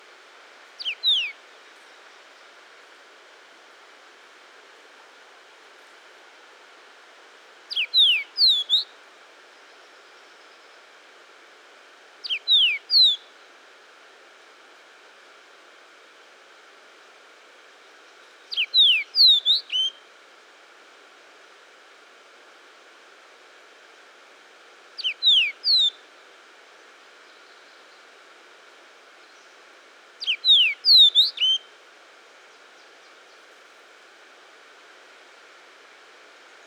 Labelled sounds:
Common Rosefinch (Carpodacus erythrinus)
- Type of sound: song
- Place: Kabansky District, Buryatia, Russian Federation
- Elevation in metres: 440
- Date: 2019-06-25 21:00